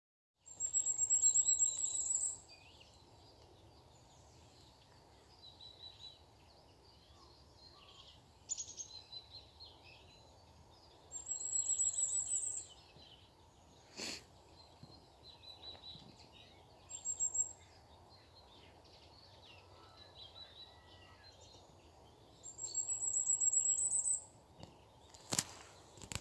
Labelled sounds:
Common Firecrest (Regulus ignicapilla)
- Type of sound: song
- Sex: male
- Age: adult
- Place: Great Britain (near Basingstoke), Hampshire, England, United Kingdom
- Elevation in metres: 80
- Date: 2021-03-19 08:30
- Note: Recording of a territorial bird present during a survey near Basingstoke